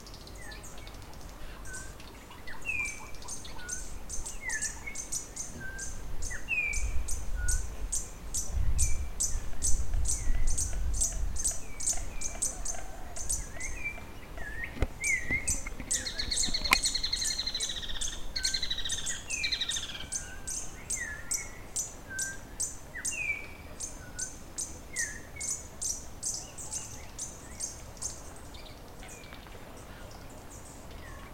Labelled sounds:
Sparkling Violetear (Colibri coruscans)
- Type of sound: song